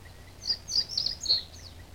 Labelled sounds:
Common Reed Bunting (Emberiza schoeniclus)
- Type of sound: song
- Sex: male
- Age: adult
- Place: Ringsted, Ringsted Municipality, Region Zealand, Denmark
- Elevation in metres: 30
- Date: 2022-05-16 21:30